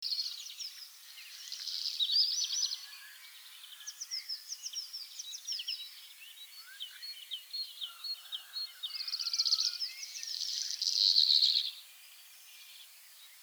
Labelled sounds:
Black Redstart (Phoenicurus ochruros)
- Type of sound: song
- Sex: male
- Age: adult
- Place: Kirchstr. 23, Hagenheim/Hofstetten, near Landsberg, Oberbayern, Bayern, Germany
- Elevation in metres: 650
- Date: 2020-03-15 06:05
- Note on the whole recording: Black Redstart on the roof inmidst an early morning concert